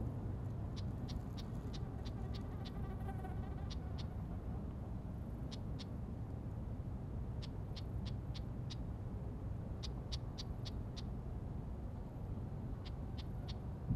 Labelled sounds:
Red-backed Shrike (Lanius collurio)
- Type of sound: call
- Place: Mykolaiv, Mykolaivs'kyi district, Lviv Oblast, Ukraine
- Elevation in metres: 340
- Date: 2023-07-05 12:30